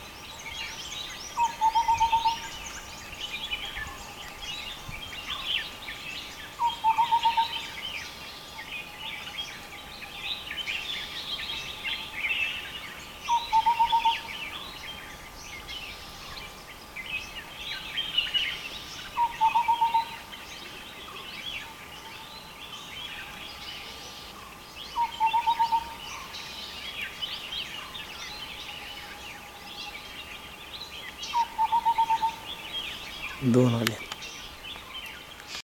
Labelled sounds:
Indian Scimitar Babbler (Pomatorhinus horsfieldii)
- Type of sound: call